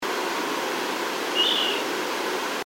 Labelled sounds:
Water Rail (Rallus aquaticus)
- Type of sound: nocturnal flight call
- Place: Great Britain (near Hexham), Northumberland, England, United Kingdom
- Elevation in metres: 150
- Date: 2022-03-07 03:00
- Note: Nocmig from garden. Telinga parabloa / Stereo mk 3. Zoom f4. Audition. hpf 500 Hz. Normalize -6dB. Light winds SW. Cold. Clear